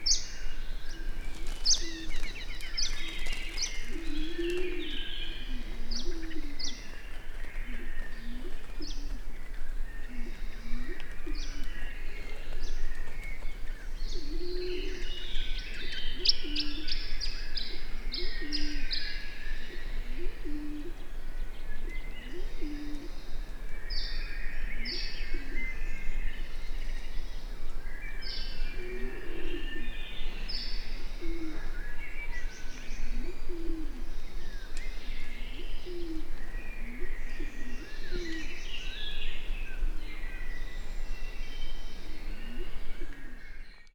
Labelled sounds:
Laurel Pigeon (Columba junoniae)
- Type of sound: song